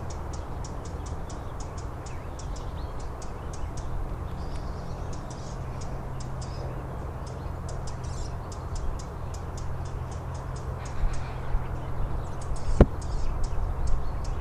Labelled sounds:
Eurasian Blackcap (Sylvia atricapilla)
- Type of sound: call